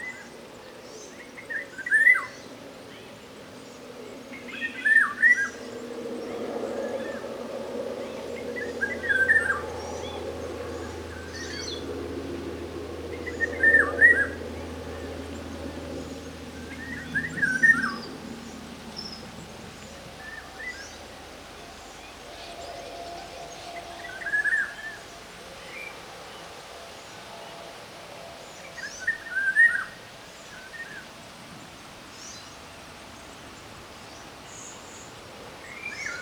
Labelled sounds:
Eurasian Golden Oriole (Oriolus oriolus)